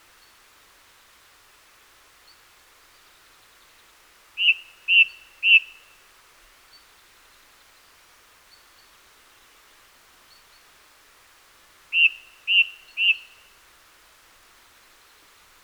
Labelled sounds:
Ring Ouzel (Turdus torquatus)
- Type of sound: song